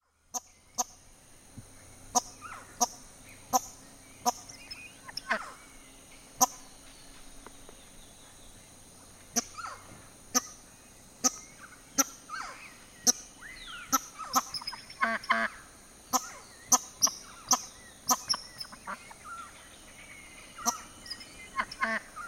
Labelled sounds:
Ocellated Turkey (Meleagris ocellata)
- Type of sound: call
- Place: Tikal Inn, Tikal, Petén, Guatemala
- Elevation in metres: 240
- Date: 2018-08-01 06:00
- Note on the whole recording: Bird feeding openly on lawns outside Tikal Hotel and calling whilst moving slowly